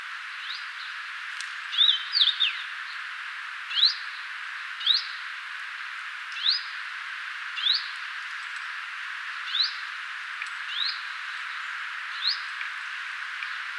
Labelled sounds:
Common Rosefinch (Carpodacus erythrinus)
- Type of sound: call
- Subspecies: grebnitskii
- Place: Baikal Ringing Station, Tankhoy, Irkutsk, Russian Federation
- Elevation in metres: 440
- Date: 2018-05-18 09:05